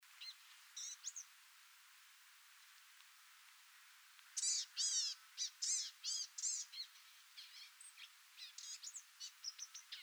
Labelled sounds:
Blue-grey Gnatcatcher (Polioptila caerulea)
- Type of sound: call, song
- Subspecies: obscura
- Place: Caduaño, Baja California Sur, Mexico
- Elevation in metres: 200
- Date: 2019-02-22 11:59
- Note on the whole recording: singing from 2-3m up under the crown of short desert trees while foraging; very quiet song at close range; 1st of two recordings of this individual